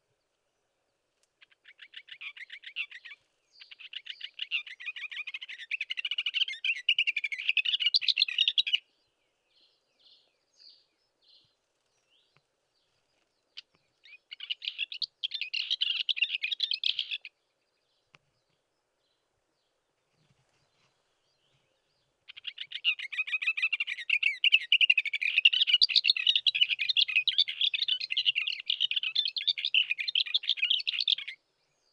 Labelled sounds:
Booted Warbler (Iduna caligata)
- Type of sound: song